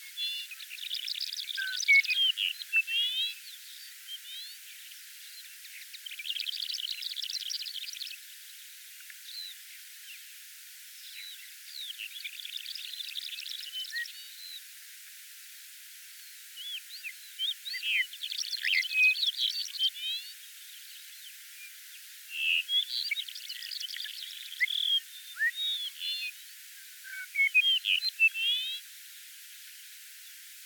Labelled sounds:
Dupont's Lark (Chersophilus duponti)
- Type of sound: song
- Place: Campo de Belchite (near Vinaceite), Teruel, Aragón, Spain
- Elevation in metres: 240
- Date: 2015-04-24 11:30